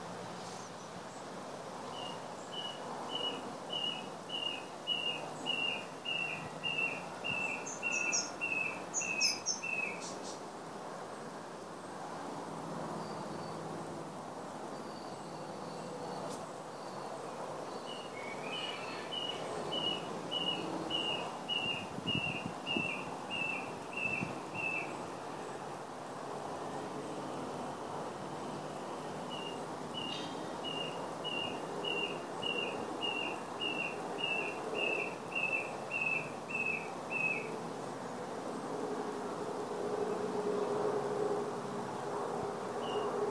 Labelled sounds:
Brush Cuckoo (Cacomantis variolosus)
- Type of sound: call